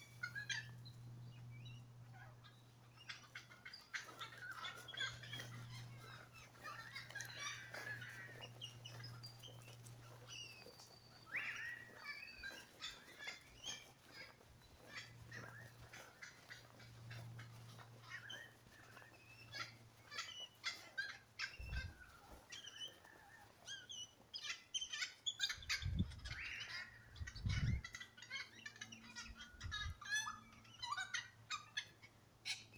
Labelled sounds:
Noisy Friarbird (Philemon corniculatus)
- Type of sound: song